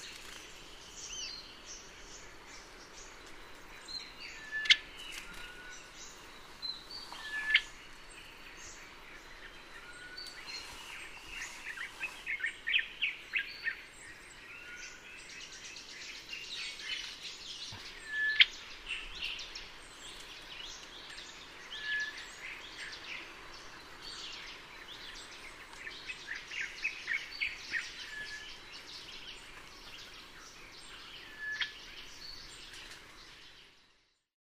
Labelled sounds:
Rwenzori Batis (Batis diops)
- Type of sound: song